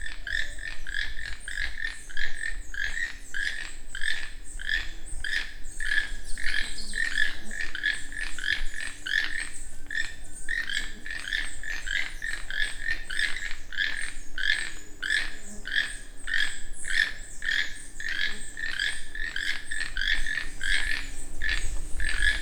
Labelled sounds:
Keel-billed Toucan (Ramphastos sulfuratus)
- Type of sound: song